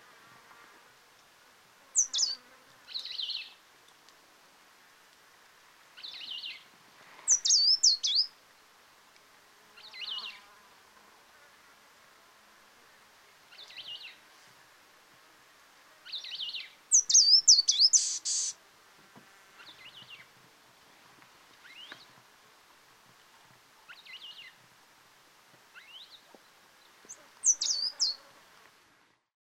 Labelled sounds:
Fairy Flycatcher (Stenostira scita)
- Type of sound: song